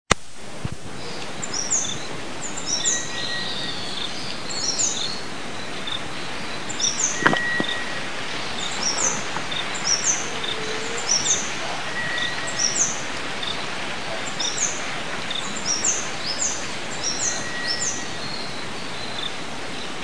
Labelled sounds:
Chestnut-vented Conebill (Conirostrum speciosum)
- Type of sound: song
- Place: Tucuruí dam, left margin of the lake, state of Pará, Brazil
- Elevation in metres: 70
- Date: 2005-12-18 08:00
- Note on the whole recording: secondary forest, next to the lake of the dam